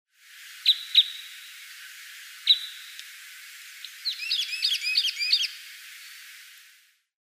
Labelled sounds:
Red Crossbill (Loxia curvirostra)
- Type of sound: call, song
- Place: Grudki, Puszcza Białowieska, Poland
- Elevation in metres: 170
- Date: 2011-07-25 08:00
- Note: Type X